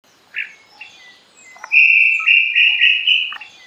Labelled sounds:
Brown Tinamou (Crypturellus obsoletus)
- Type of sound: song
- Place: Curitiba - Paraná State, Brazil
- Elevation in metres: 950
- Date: 2017-11-09 7:57